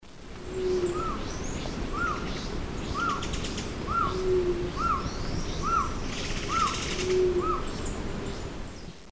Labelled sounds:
Masked Trogon (Trogon personatus)
- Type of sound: song
- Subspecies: assimilis
- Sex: male
- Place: Imbabura: 10 km NW Cuellaje, Cord. de Toisan, Ecuador
- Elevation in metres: 3200
- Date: 1991-09-15 8:30